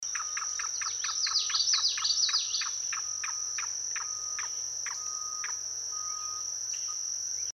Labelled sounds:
Yellow-billed Cuckoo (Coccyzus americanus)
- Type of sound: call
- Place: Raven Run, Fayette County, Kentucky, United States
- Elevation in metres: 280
- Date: 2016-07-11 09:00